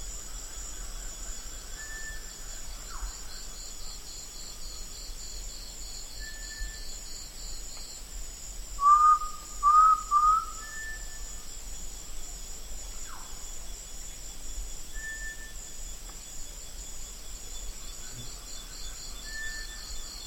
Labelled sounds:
Undulated Tinamou (Crypturellus undulatus)
- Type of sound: song